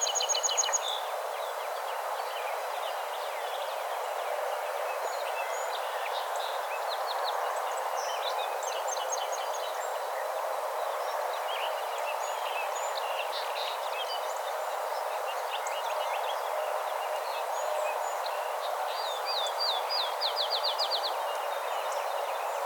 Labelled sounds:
Field Sparrow (Spizella pusilla)
- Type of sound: song